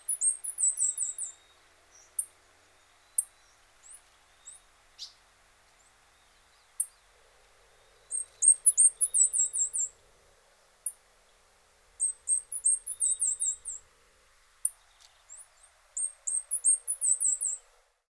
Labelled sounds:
Sao Francisco Sparrow (Arremon franciscanus)